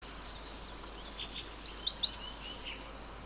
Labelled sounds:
Scarlet Minivet (Pericrocotus speciosus)
- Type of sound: female in flight
- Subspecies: flammifer
- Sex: female
- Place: Banding Dam area, logging road, Perak, Malaysia
- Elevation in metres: 322
- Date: 2010-09-04 09:50